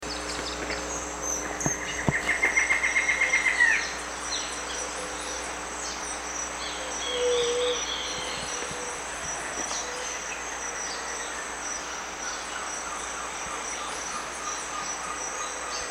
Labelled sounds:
Black-hooded Antshrike (Thamnophilus bridgesi)
- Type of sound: song
- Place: Puntarenas, Costa Rica
- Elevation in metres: 260
- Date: 2019-07-26 06:30